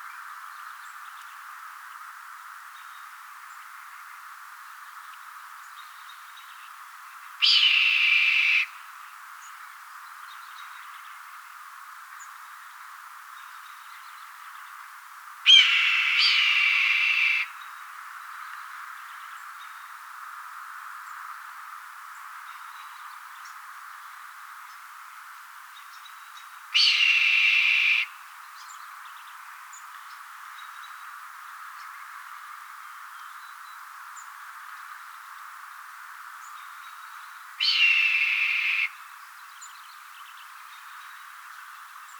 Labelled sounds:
Red-tailed Hawk (Buteo jamaicensis)
- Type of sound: call